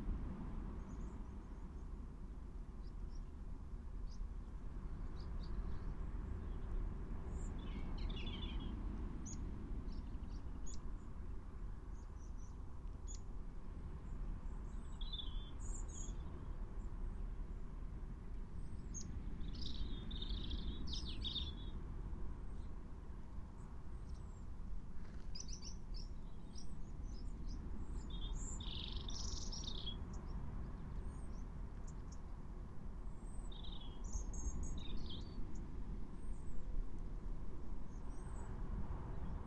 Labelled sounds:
European Robin (Erithacus rubecula)
- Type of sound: song